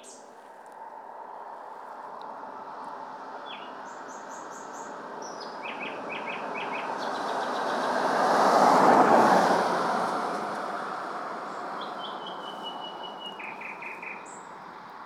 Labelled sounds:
Common Nightingale (Luscinia megarhynchos)
- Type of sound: song